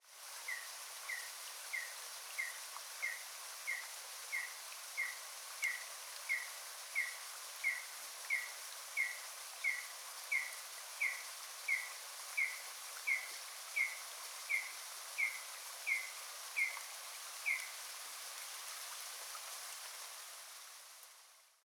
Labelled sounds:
Chestnut-headed Partridge (Arborophila cambodiana)
- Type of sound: song
- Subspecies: cambodiana
- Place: Bokor National Park, road up to top, Kampot Province, Cambodia
- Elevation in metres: 750
- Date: 2022-10-01 09:30